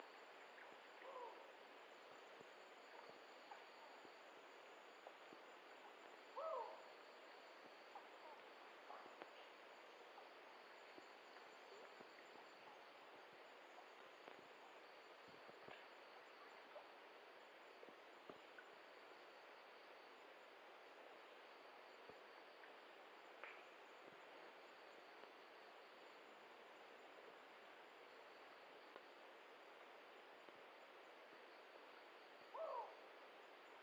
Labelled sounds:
Black Bittern (Ixobrychus flavicollis)
- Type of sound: call
- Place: Pantar Island, mangrove near Baranusa, Indonesia
- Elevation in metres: 0
- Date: 2013-11-17 22:25